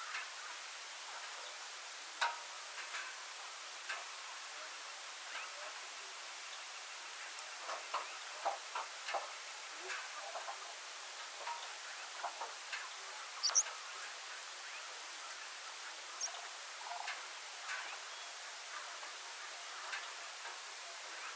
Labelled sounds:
Horned Lark (Eremophila alpestris)